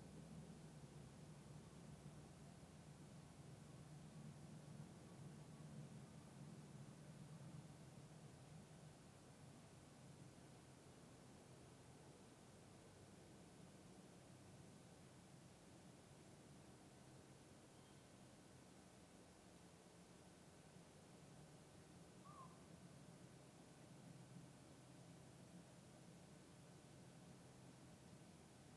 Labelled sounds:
Eurasian Bittern (Botaurus stellaris)
- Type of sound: flight call